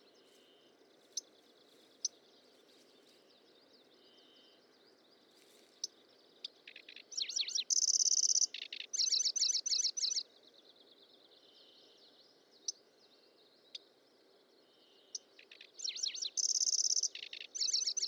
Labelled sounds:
Pallas's Grasshopper Warbler (Helopsaltes certhiola)